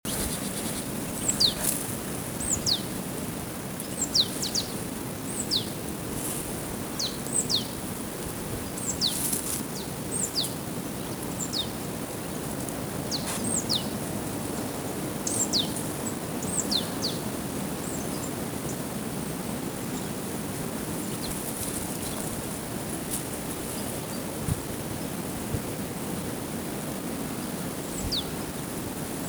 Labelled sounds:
Marsh Tit (Poecile palustris)
- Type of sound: call
- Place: Bratislava, Bratislava IV, Bratislava Region, Slovakia
- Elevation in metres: 140
- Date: 2022-01-11 11:20
- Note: Normalized, high-passed Alluvial forest and bushes, windy weather